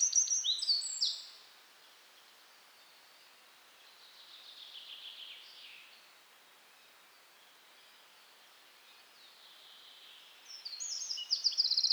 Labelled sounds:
Eurasian Wren (Troglodytes troglodytes)
- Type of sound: song